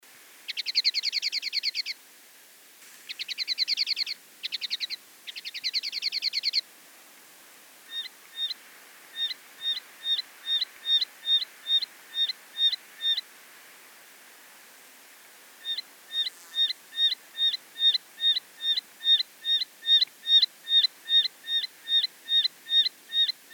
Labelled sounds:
Karoo Eremomela (Eremomela gregalis)
- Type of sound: call
- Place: c35km from R355 on rd into Tankwa Karoo NP, Breede River DC, Cape Winelands, Western Cape, South Africa
- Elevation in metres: 400
- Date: 2019-10-23 07:45